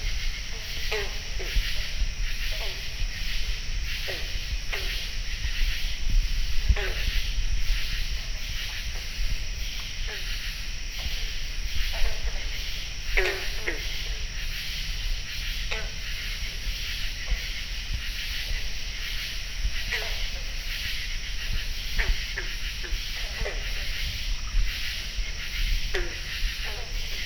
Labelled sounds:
Bronze Frog (Aquarana clamitans)
- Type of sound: advertisement call